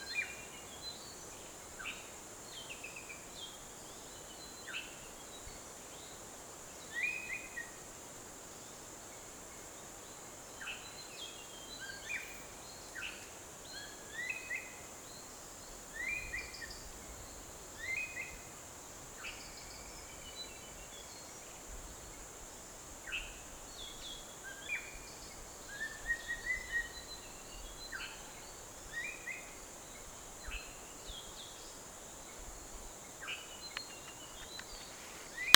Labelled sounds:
Greater Racket-tailed Drongo (Dicrurus paradiseus)
- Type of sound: Mimicking Crested Hawk Eagle